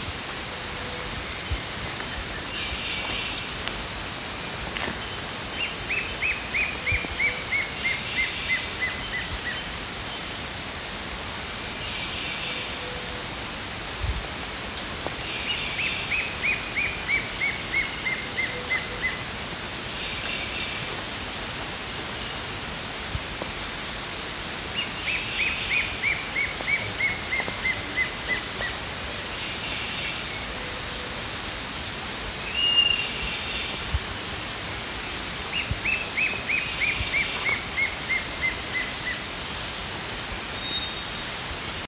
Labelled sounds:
White-flanked Antwren (Myrmotherula axillaris)
- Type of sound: song